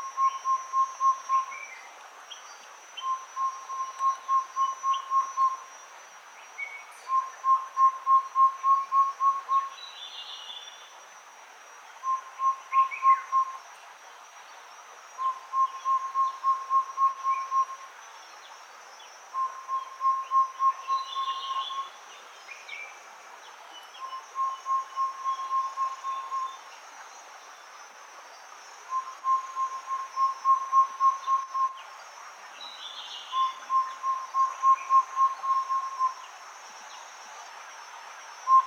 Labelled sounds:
White-spotted Flufftail (Sarothrura pulchra)
- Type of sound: song